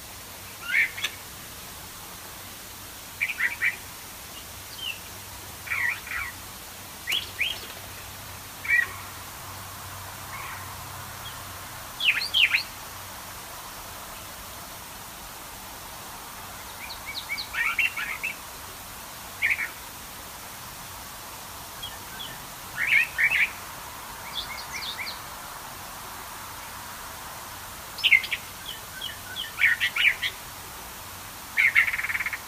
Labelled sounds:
Brown Thrasher (Toxostoma rufum)
- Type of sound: song